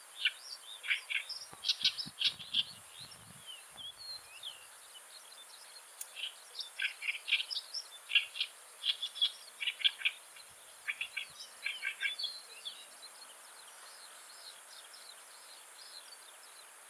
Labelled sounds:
Oriental Reed Warbler (Acrocephalus orientalis)
- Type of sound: song